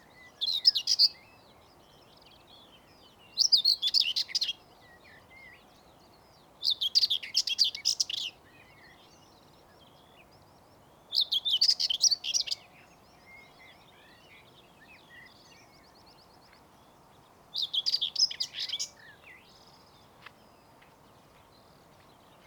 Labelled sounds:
Common Whitethroat (Curruca communis)
- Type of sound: song